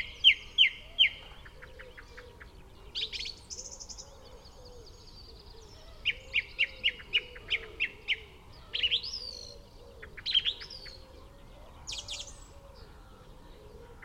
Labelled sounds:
Song Thrush (Turdus philomelos)
- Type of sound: song